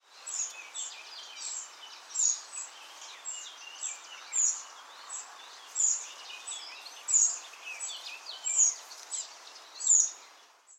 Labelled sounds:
Eurasian Wren (Troglodytes troglodytes)
- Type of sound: begging call, call
- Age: juvenile
- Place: Estuário do Âncora, Caminha, Viana do Castelo, Portugal
- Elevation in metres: 0
- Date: 2024-04-25 09:57